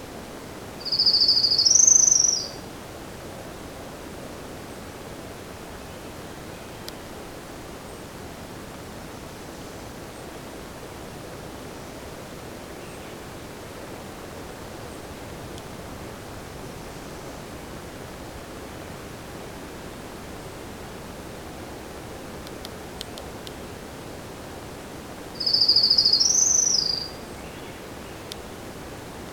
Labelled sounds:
Orange-crowned Warbler (Leiothlypis celata)
- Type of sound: song